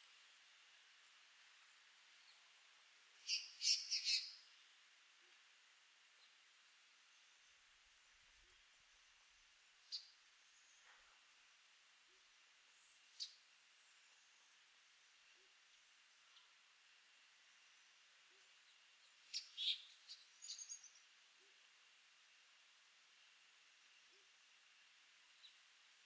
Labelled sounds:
Red-vented Malimbe (Malimbus scutatus)
- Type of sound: call